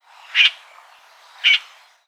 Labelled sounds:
Lesser Grey Shrike (Lanius minor)
- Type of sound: call
- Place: Poussan, Hérault, Occitanie, France
- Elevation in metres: 50
- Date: 2017-07-22 20:00